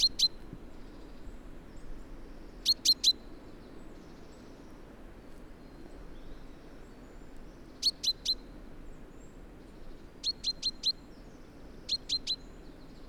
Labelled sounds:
Great Tit (Parus major)
- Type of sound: call
- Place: Dervaig, Argyll and Bute, Scotland, United Kingdom
- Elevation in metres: 10
- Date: 2015-04-15 07:19
- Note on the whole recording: Great tit calls ... not filtered ... parabolic